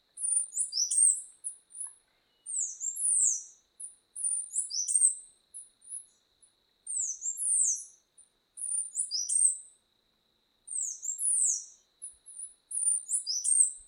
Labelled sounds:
White-browed Brushfinch (Arremon torquatus)
- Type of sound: song